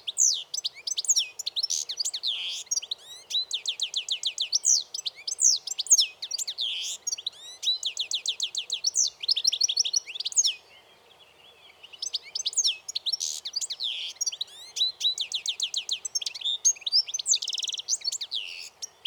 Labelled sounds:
European Goldfinch (Carduelis carduelis)
- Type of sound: song